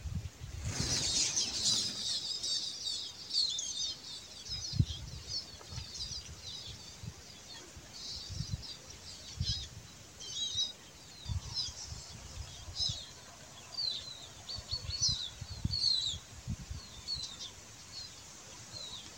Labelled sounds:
Eurasian Siskin (Spinus spinus)
- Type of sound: call, flight call, group chatter
- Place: Lug, Općina Bilje, Osijek-Baranja County, Croatia
- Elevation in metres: 80
- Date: 2021-10-12 09:00